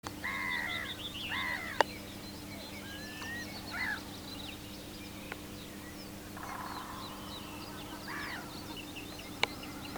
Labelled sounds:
Eurasian Curlew (Numenius arquata)
- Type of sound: flight call
- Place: Petropavlovo, Kilemarskiy Rayon, Respublika Mariy El, Russian Federation
- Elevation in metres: 90
- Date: 2019-05-05 06:30
- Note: on 3 sec